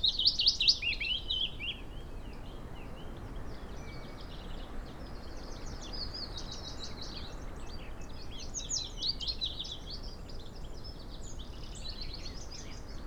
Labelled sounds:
Willow Warbler (Phylloscopus trochilus)
- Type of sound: song